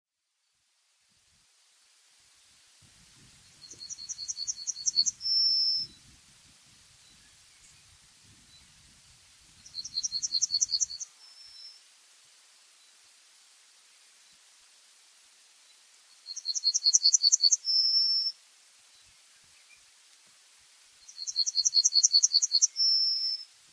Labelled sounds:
Yellowhammer (Emberiza citrinella)
- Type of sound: song
- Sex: male
- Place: Chernyovi Bachiyi, Koprivshtitsa, Sofia Province, Bulgaria
- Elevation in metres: 1200
- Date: 2017-04-26 17:57